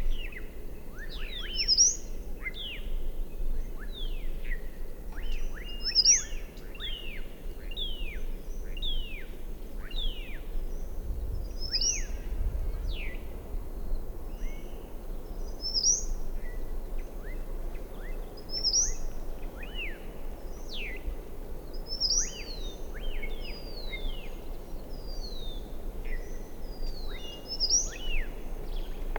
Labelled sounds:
Cabanis's Wren (Cantorchilus modestus)
- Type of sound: song